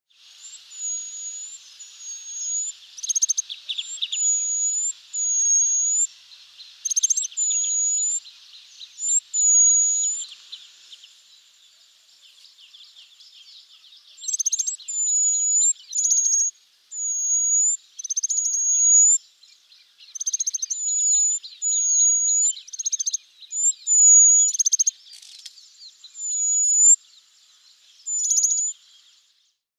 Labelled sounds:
Jerdon's Bush Lark (Mirafra affinis)
- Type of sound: song and call
- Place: Near Bonthagahalli, Mysore County, Karnataka, India
- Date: 2017-04-20 7:30